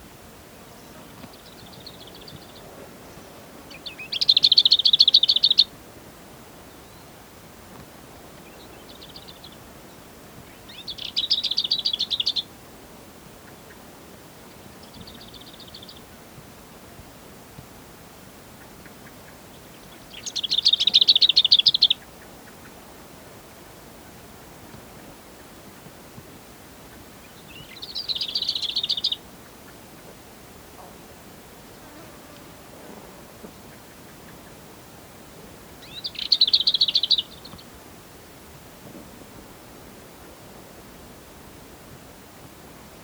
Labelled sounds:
Lesser Whitethroat (Curruca curruca)
- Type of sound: song